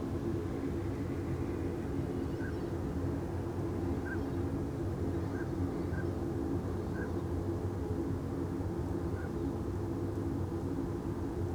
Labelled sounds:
Northern Pintail (Anas acuta)
- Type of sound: call, flight call, nocturnal flight call
- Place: Arrondissement de la Rochelle (near Saint-Xandre), Charente-Maritime, Nouvelle-Aquitaine, France
- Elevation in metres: 20
- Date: 2024-02-01 19:47